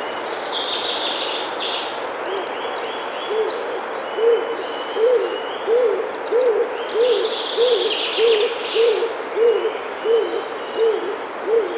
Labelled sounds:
Stock Dove (Columba oenas)
- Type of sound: song